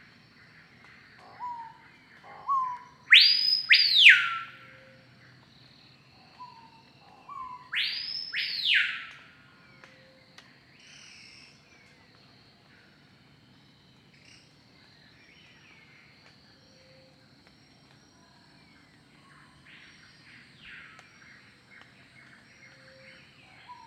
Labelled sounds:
Screaming Piha (Lipaugus vociferans)
- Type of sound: song